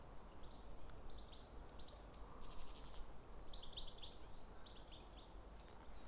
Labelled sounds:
European Goldfinch (Carduelis carduelis)
- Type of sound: call, flight call
- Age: adult
- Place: NSG Niedermoorwiesen am Tegeler Fließ, Berlin, Germany
- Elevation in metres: 40
- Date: 2023-04-06 11:05